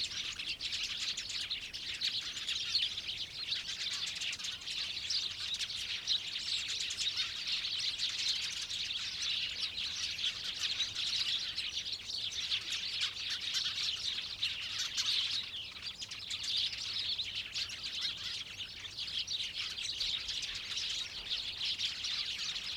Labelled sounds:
Eurasian Tree Sparrow (Passer montanus)